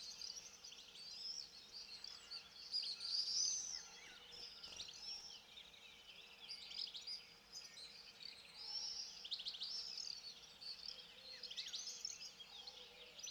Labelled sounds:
Common Swift (Apus apus)
- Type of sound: flight call